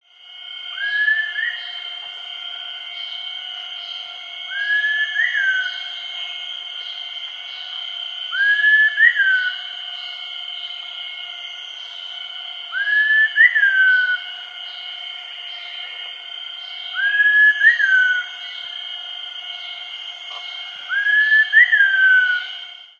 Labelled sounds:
Large Wren-Babbler (Turdinus macrodactylus)
- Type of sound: song
- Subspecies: macrodactylus
- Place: Mersing (near Jementah), Johor, Malaysia
- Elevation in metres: 50
- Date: 2017-06-25 10:30